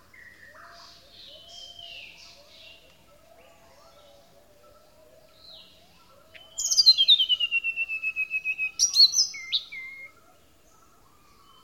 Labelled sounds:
Hill Blue Flycatcher (Cyornis whitei)
- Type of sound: song